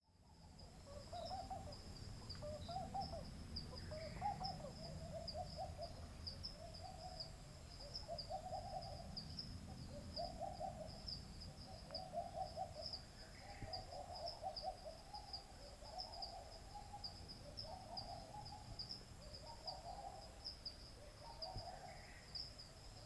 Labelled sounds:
Laughing Dove (Spilopelia senegalensis)
- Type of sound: song
- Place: Wadi Shis, Oman
- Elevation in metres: 320
- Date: 2020-03-18 06:30